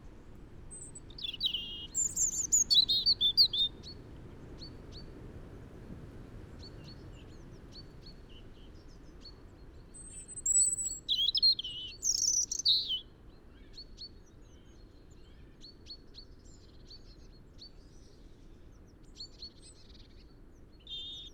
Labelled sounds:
European Robin (Erithacus rubecula)
- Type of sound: song